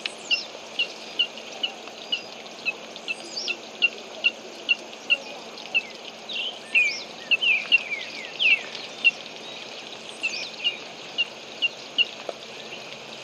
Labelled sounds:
Paint-billed Crake (Neocrex erythrops)
- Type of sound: song